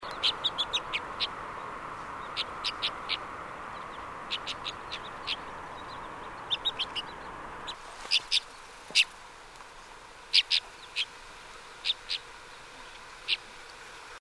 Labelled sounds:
Brandt's Mountain Finch (Leucosticte brandti)
- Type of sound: flight call
- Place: Elangash, Altai Republic, Russian Federation
- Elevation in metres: 2400
- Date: 2010-06-22